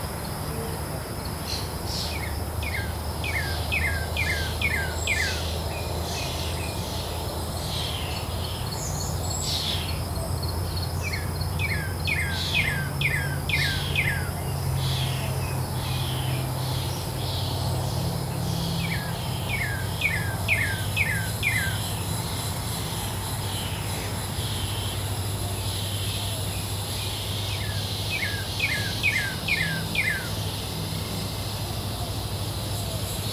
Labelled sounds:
Carolina Wren (Thryothorus ludovicianus)
- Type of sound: song
- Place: CDT United States TOS Hooks Woods, High Island, TX, United States
- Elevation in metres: 5
- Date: 2010-06-21 10:09